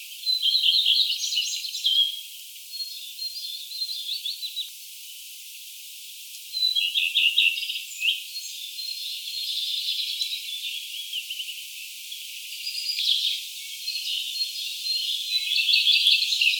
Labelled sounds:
Common Redstart (Phoenicurus phoenicurus)
- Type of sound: song
- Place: Gmina Narewka (near Łozowe), hajnowski, podlaskie, Poland
- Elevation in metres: 150
- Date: 2019-06-01 10:30
- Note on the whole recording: At the edge of the forest. The recording is very poor but I think I recognize Common Redstart (Phoenicurus phoenicurus). Thanks in advance for your opinions. Bernard Id confirmation by Cedric Mroczko